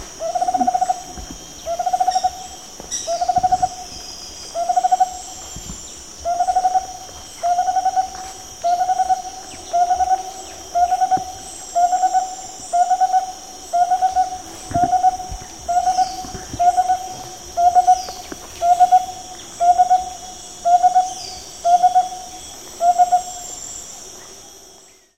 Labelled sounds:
Golden-whiskered Barbet (Psilopogon chrysopogon)
- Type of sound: Call
- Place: Sungai Relau, Pahang, Malaysia
- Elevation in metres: 168
- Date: 2010-08-29 10:43